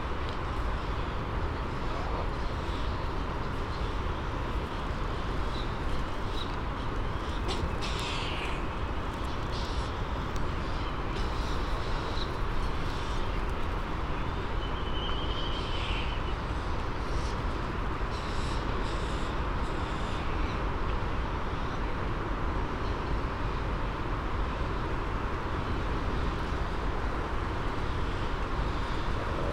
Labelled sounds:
Bonin Petrel (Pterodroma hypoleuca)